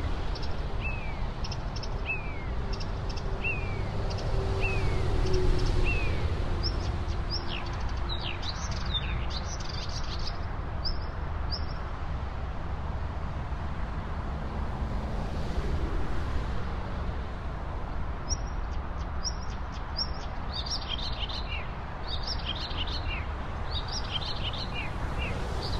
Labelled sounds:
Blyth's Reed Warbler (Acrocephalus dumetorum)
- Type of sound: song